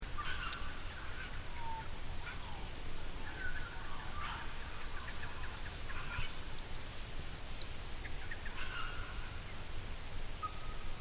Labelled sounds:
Scarlet Robin (Petroica boodang)
- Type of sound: call, song
- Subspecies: campbelli
- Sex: male
- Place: Crowea, Shire of Manjimup, Western Australia, Australia
- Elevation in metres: 170
- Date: 2017-04-14 07:30
- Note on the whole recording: Territorial song and two 'chip' calls of an adult male, given from a fence post in a paddock